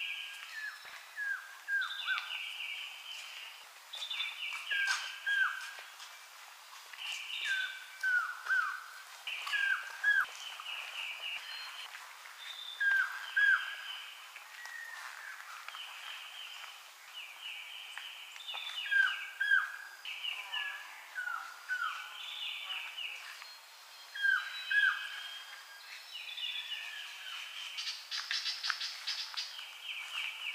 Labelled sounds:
Collared Trogon (Trogon collaris)